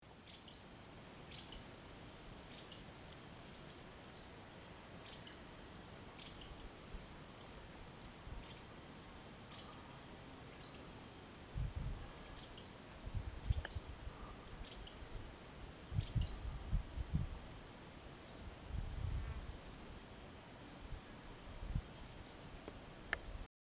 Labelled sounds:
Lesser Violetear (Colibri cyanotus)
- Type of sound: song
- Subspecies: cyanotus
- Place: Cerro Negro, Caripe, Monagas, Venezuela
- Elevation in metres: 1500
- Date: 2014-08-14 09:00
- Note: bird singing at forest edge on the Cerro Negro trail